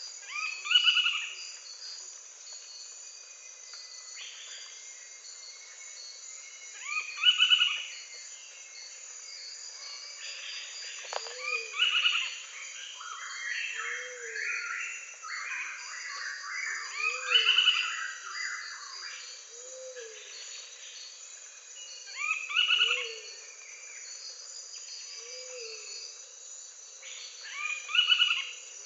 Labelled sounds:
Blue-black Kingfisher (Todiramphus nigrocyaneus)
- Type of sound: call
- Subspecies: quadricolor
- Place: Nimbokrang, Papua, Indonesia
- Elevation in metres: 70
- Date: 2017-09-23 06:30